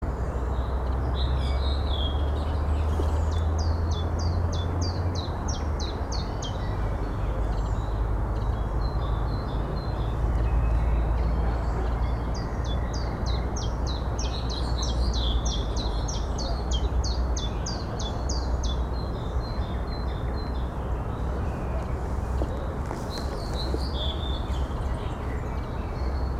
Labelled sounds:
Common Chiffchaff (Phylloscopus collybita)
- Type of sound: song
- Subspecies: abietinus
- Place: Botanicheskiy sad (near Cheboksary), Gorod Cheboksary, Chuvashia Republic, Russian Federation
- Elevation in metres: 180
- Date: 2019-05-31 08:00